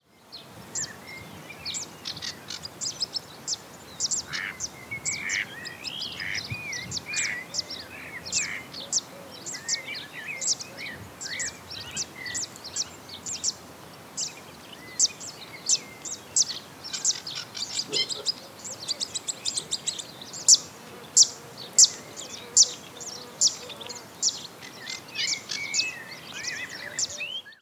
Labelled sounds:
Zitting Cisticola (Cisticola juncidis)
- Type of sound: flight call
- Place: Luz de Tavira, Tavira, Faro, Portugal
- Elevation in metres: 0
- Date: 2022-03-13 11:52